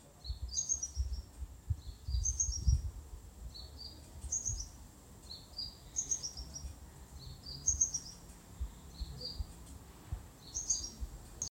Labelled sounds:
Crimson Sunbird (Aethopyga siparaja)
- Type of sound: call, song
- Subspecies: siparaja
- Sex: male
- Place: Stapok area of Batu Kawa, Bahagian Kuching, Sarawak, Malaysia
- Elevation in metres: 20
- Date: 2018-10-07 11:28
- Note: A male is calling from a coconut tree. Not sure whether this male was the same one recorded in XC437596 and XC437597, earlier that morning